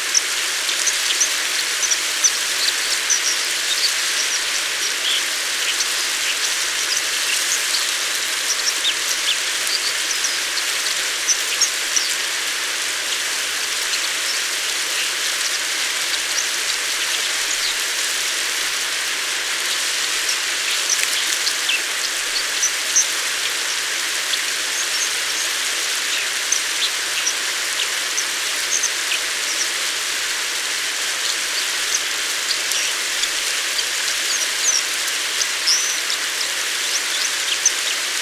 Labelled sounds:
White-throated Dipper (Cinclus cinclus)